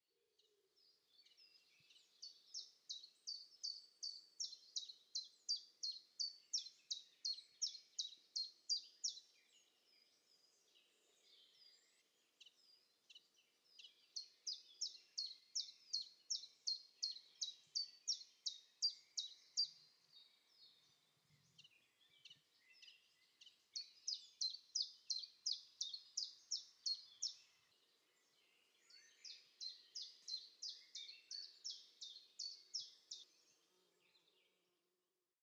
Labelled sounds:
Common Chiffchaff (Phylloscopus collybita)
- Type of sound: song
- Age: adult
- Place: Baix Camp (near Vilaplana), Tarragona, Catalunya, Spain
- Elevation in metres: 950
- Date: 2021-06-20 20:00